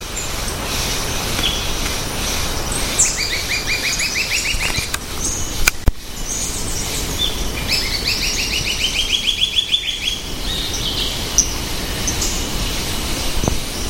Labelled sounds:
Olivaceous Woodcreeper (Sittasomus griseicapillus)
- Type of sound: song
- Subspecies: reiseri
- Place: Timbaúba, Pernambuco, Brazil
- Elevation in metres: 440
- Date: 2012-02-07 11:27
- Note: Mata do Engenho Xixá, Macaparana. Interval between songs shortened by about 4 s to remove recording noise